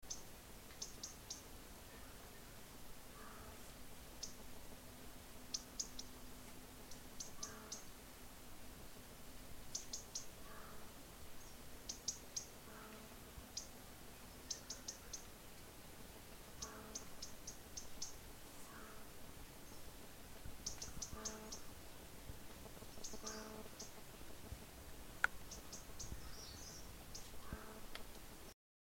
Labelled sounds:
Slaty-blue Flycatcher (Ficedula tricolor)
- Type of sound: call
- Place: Dehradun, Dehradun, Uttarakhand, India
- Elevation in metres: 600
- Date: 2013-01-10 11:00